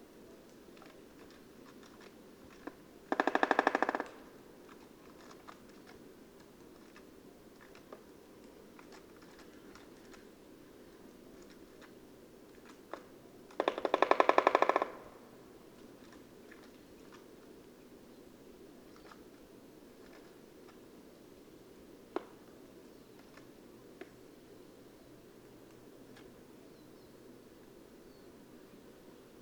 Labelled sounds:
Eurasian Three-toed Woodpecker (Picoides tridactylus)
- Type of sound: drumming